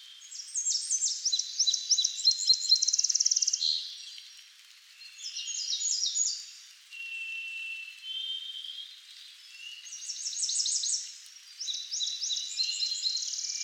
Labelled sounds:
American Redstart (Setophaga ruticilla)
- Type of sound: song